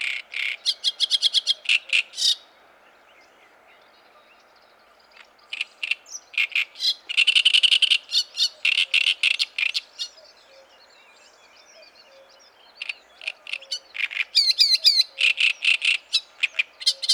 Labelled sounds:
Great Reed Warbler (Acrocephalus arundinaceus)
- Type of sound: song